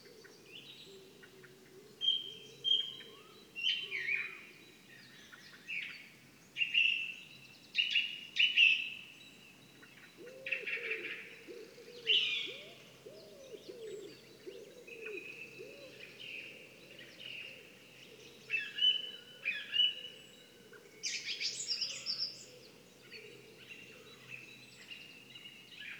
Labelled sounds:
Song Thrush (Turdus philomelos)
- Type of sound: song